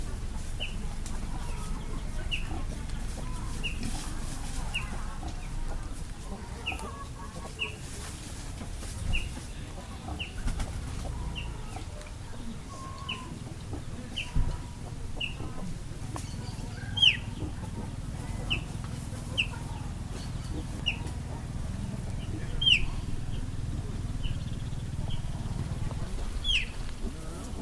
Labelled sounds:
Chopi Blackbird (Gnorimopsar chopi)
- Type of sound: call
- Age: adult
- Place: Fazenda do Camilo Maciel - Estreito, Maranhão, Brazil
- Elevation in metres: 260
- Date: 2023-07-08 9:02
- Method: in the hand